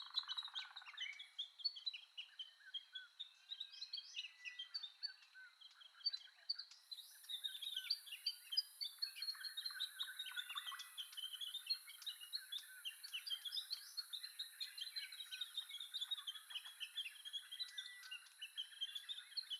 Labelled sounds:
Olive Sunbird (Cyanomitra olivacea)
- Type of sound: song
- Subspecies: ragazzii
- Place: Ngogo Research Camp, Kibale National Park, Kabarole, Western Region, Uganda
- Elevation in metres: 1400
- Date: 2013-03-09 06:30